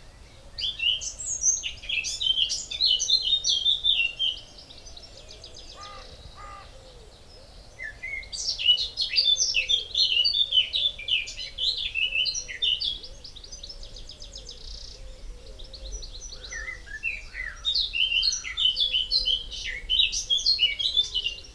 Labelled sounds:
Eurasian Blackcap (Sylvia atricapilla)
- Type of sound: song